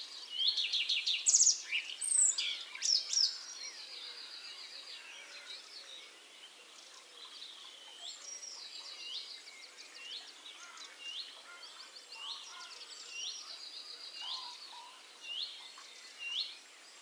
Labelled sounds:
Common Redstart (Phoenicurus phoenicurus)
- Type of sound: song